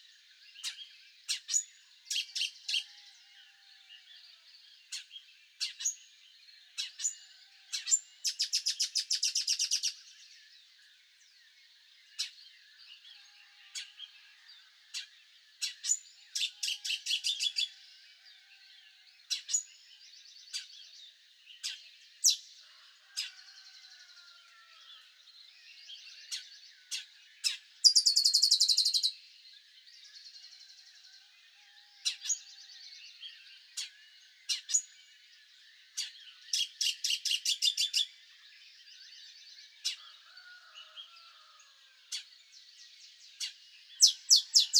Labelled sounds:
White-throated Towhee (Melozone albicollis)
- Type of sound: song